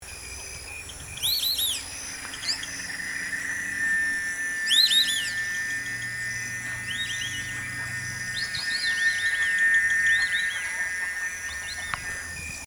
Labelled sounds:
White-faced Whistling Duck (Dendrocygna viduata)
- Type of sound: call, flight call
- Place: Reserva Ecológica de Guapi Açu (REGUA), RJ, Brazil
- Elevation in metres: 30
- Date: 2017-10-11 18:00
- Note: Flock of about 6 birds flying over at dusk, about 30ft above